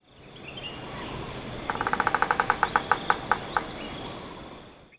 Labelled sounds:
Rufous Woodpecker (Micropternus brachyurus)
- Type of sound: drumming
- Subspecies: brachyurus
- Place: Sumatra, Kabupaten Pelalawan, Riau, Indonesia
- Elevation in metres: 10
- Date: 2019-05-26 15:30
- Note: HPF 400kHz -6dB Normalize -3dB Single individual vocalizing and drumming on dead tree